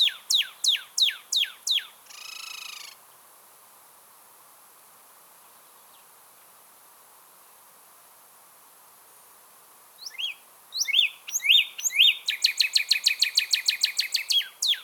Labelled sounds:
Northern Cardinal (Cardinalis cardinalis)
- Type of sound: song